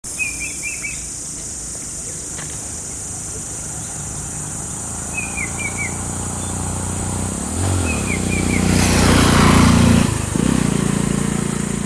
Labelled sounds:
Banded Bay Cuckoo (Cacomantis sonneratii)
- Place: Kaprada, Valsad, Gujarat, India
- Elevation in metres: 340
- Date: 2022-05-15 00:00